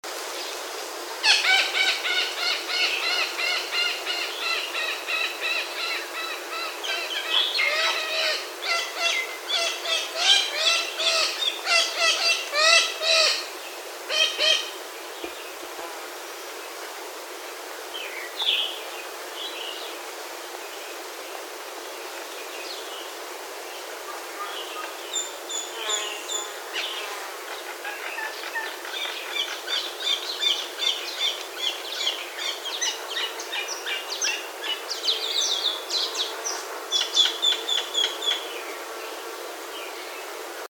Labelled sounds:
Echo Parakeet (Psittacula eques)
- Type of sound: call
- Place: Maccabe Ridge, Brise Fer Rd, Mauritius
- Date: 1995-09-27